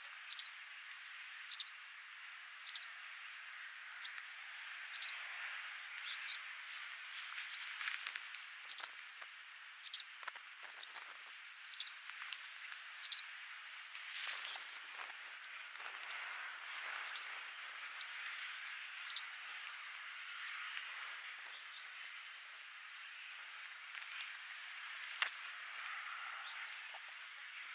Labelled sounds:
Western Yellow Wagtail (Motacilla flava)
- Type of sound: call